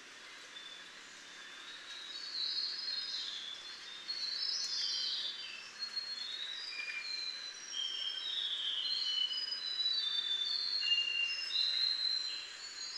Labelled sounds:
White-browed Shortwing (Brachypteryx montana)
- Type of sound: song